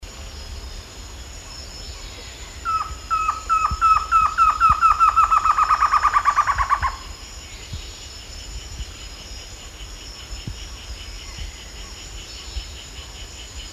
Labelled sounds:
White-tailed Trogon (Trogon chionurus)
- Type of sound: song
- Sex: male
- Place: Esmeraldas: Río Canandé/Río de Graci: 2 km N Puerto Nuevo, Ecuador
- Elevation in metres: 400
- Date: 2003-03-23 8:00